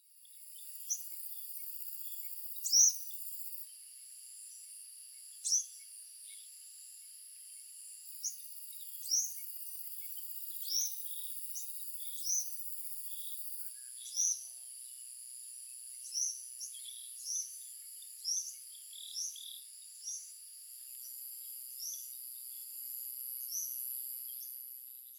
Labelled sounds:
Olive-backed Sunbird (Cinnyris jugularis)
- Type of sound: call
- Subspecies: flammaxillaris
- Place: Tham Nong Pa Fa, Thakhek, Khammouane, Laos
- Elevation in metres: 200
- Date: 2021-07-10 07:00